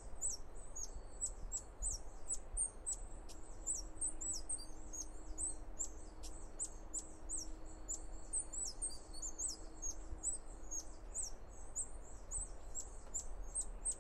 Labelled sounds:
Stripe-throated Hermit (Phaethornis striigularis)
- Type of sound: song